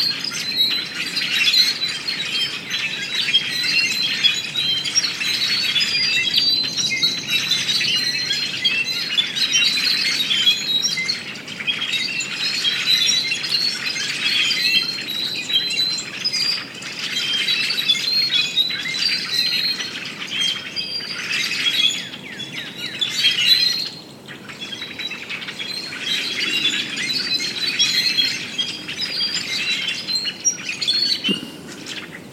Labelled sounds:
Rusty Blackbird (Euphagus carolinus)